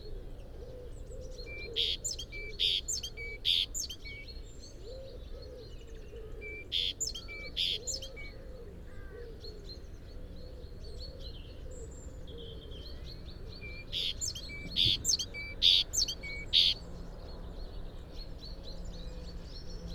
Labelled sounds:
Great Tit (Parus major)
- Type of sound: call